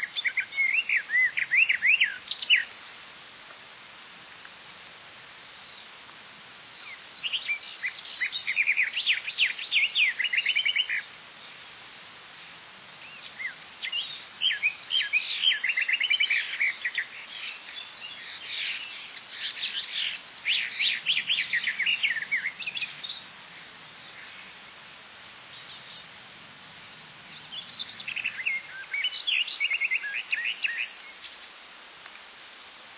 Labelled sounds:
Garden Warbler (Sylvia borin)
- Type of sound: song